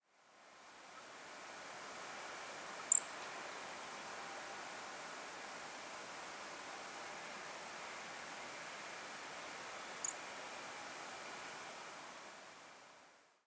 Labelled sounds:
Song Thrush (Turdus philomelos)
- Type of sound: aberrant, nocturnal flight call
- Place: Hoboken, Antwerpen, Vlaanderen, Belgium
- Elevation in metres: 10
- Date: 2020-04-19 02:30